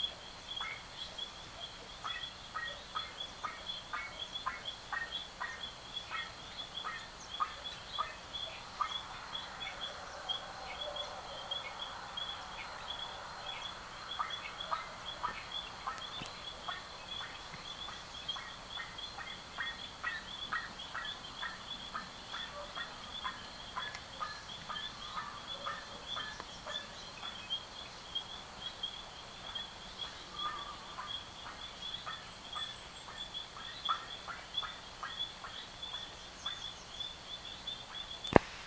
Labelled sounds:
Cauca Guan (Penelope perspicax)